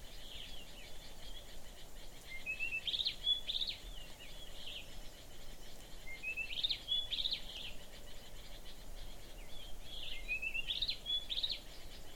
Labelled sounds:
White-browed Scrub Robin (Cercotrichas leucophrys)
- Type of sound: song